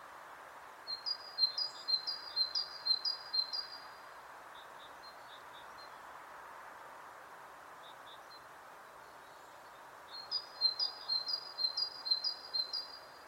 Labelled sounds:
Great Tit (Parus major)
- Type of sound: song